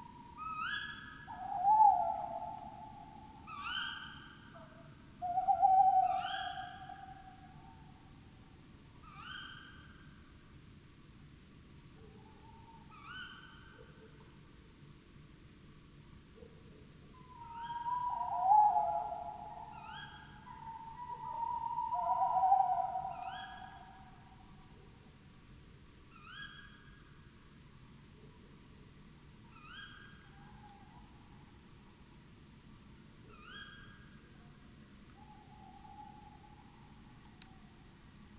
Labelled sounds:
Tawny Owl (Strix aluco)
- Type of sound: call